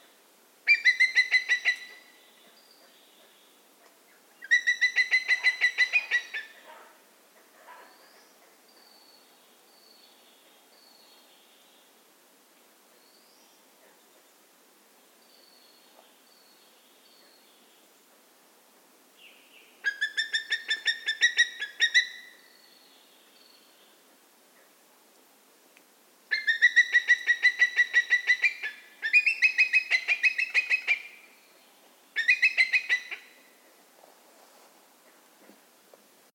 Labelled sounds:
Crowned Eagle (Stephanoaetus coronatus)
- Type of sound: call